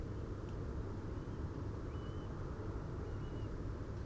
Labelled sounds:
Eurasian Stone-curlew (Burhinus oedicnemus)
- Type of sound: nocturnal flight call
- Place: Saint-Junien, Haute-Vienne, Nouvelle-Aquitaine, France
- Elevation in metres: 220
- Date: 2021-11-03 21:31